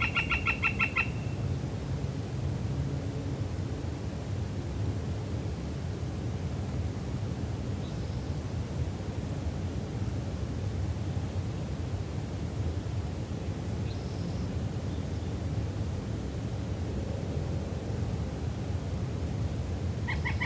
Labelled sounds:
Northern Flicker (Colaptes auratus)
- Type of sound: call